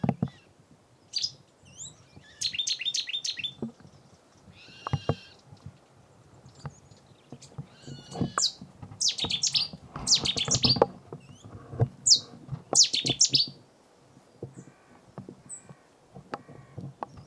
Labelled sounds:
Cetti's Warbler (Cettia cetti)
- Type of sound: song
- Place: Arrondissement de Brest (near Ushant), Finistere, Brittany, France
- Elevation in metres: 30
- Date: 2021-10-12 09:00